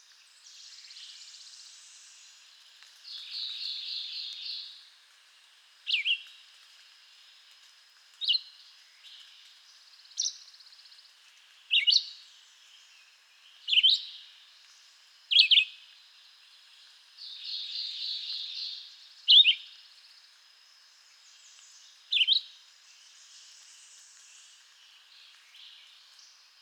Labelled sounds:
Red-eyed Vireo (Vireo olivaceus)
- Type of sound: song